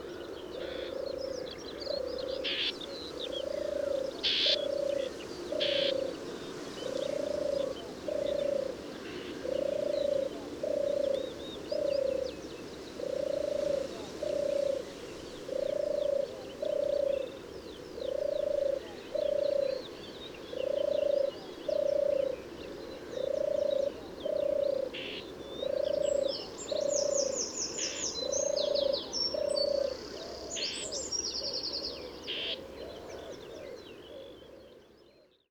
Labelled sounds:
European Turtle Dove (Streptopelia turtur)
- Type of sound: song
- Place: Kelling Heath, Norfolk, United Kingdom
- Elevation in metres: 30
- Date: 2013-07-04 06:31